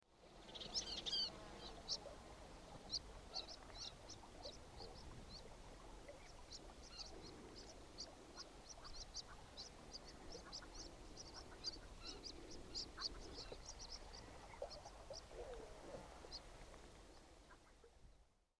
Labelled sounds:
Pere David's Snowfinch (Pyrgilauda davidiana)
- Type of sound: call
- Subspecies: potanini
- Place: Buyant, Khovd, Mongolia
- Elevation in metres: 2000
- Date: 2022-09-01 15:30